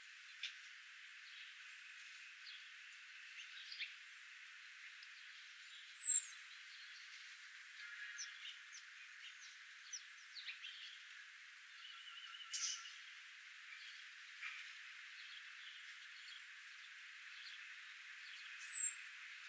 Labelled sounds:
Eurasian Treecreeper (Certhia familiaris)